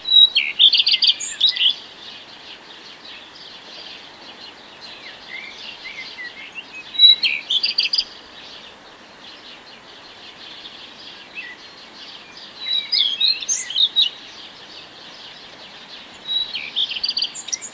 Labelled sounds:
Common Redstart (Phoenicurus phoenicurus)
- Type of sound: song
- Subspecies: phoenicurus
- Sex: male
- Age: adult
- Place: Tenero-Contra, Locarno, Ticino, Switzerland
- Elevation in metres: 200
- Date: 2021-04-26 06:11
- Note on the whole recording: Behavior: singing male. Modification: slight noise filtering, normalization, filter curve high pass filtering and fade out in Audacity